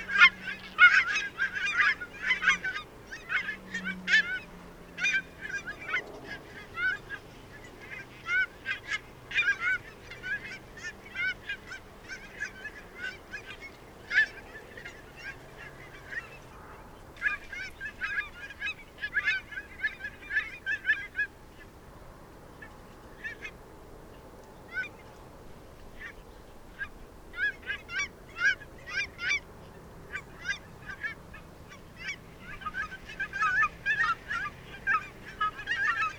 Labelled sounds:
Cackling Goose (Branta hutchinsii)
- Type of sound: call